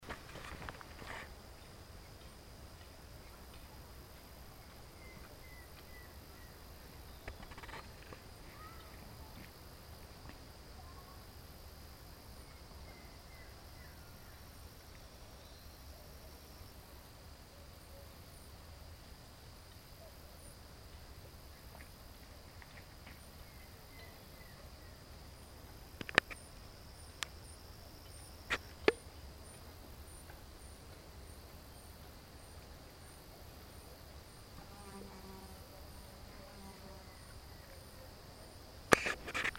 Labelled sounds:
Ocellated Quail (Cyrtonyx ocellatus)
- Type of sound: call
- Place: La Paz, Honduras
- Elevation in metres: 2100
- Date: 2015-08-02 09:30